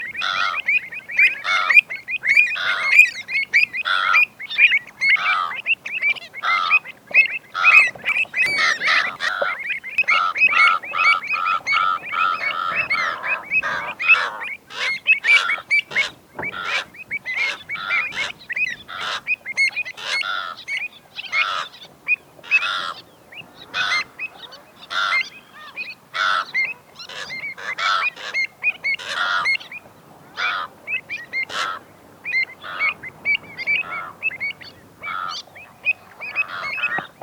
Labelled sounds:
Slender-billed Gull (Chroicocephalus genei)
- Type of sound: flight call
- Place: Hyères, Var, Provence-Alpes-Côte d'Azur, France
- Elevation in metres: 0
- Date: 2017-06-18 20:00